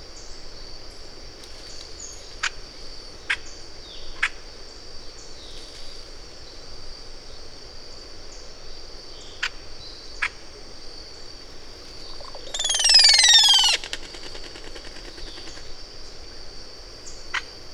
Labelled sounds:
Crested Oropendola (Psarocolius decumanus)
- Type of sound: song